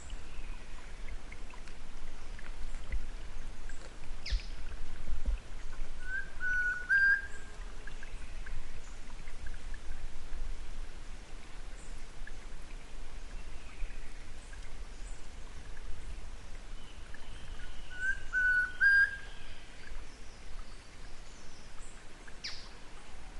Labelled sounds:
Chestnut-crowned Antpitta (Grallaria ruficapilla)
- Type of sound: song